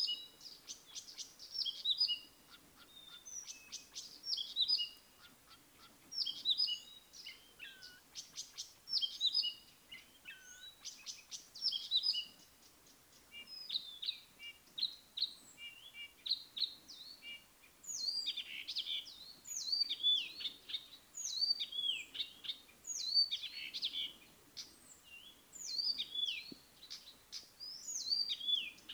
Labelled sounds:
Blyth's Reed Warbler (Acrocephalus dumetorum)
- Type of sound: song